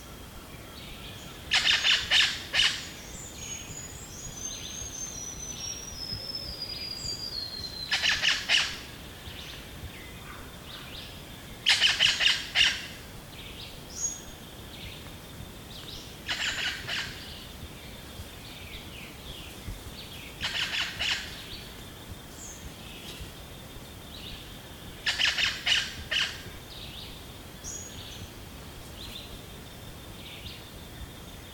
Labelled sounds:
Scaly-headed Parrot (Pionus maximiliani)
- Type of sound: song